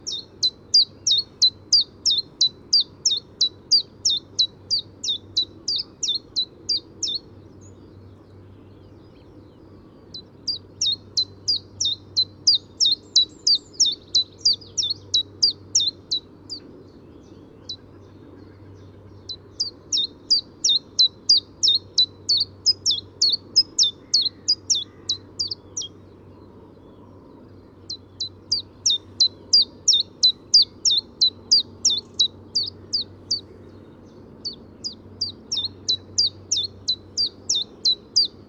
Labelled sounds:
Common Chiffchaff (Phylloscopus collybita)
- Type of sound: song
- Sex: male
- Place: Fareham District (near Warsash), Hampshire, England, United Kingdom
- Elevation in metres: 0
- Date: 2014-03-31 07:57
- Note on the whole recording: Chiffchaff song ... high pass filter used ... parabolic ... background noise